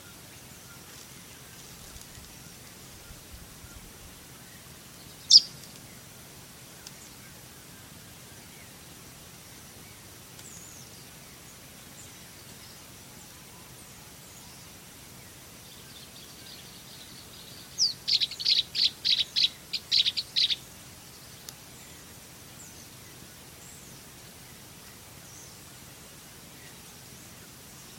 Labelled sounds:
Social Flycatcher (Myiozetetes similis)
- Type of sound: call, song
- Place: inselberg Mamilihpan, Maripasoula, French Guiana
- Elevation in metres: 320
- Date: 2018-10-08 18:00